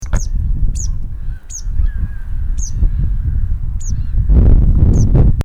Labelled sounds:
Eastern Yellow Wagtail (Motacilla tschutschensis)
- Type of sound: call
- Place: Great Britain (near Dunwich), Suffolk, England, United Kingdom
- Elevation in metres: 0
- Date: 2019-11-13 07:30
- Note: Calls from vagrant on pools behind beach